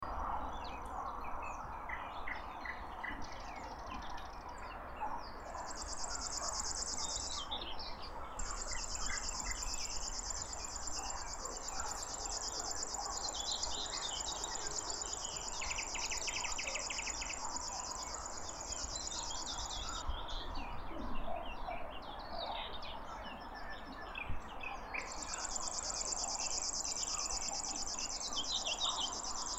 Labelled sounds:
River Warbler (Locustella fluviatilis)
- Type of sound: song
- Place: Halmstad, Halmstad, Halland County, Sweden
- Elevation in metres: 0
- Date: 2013-05-20 20:00